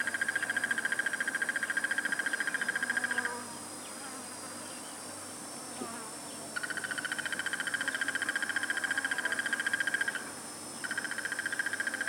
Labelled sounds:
Crested Barbet (Trachyphonus vaillantii)
- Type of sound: song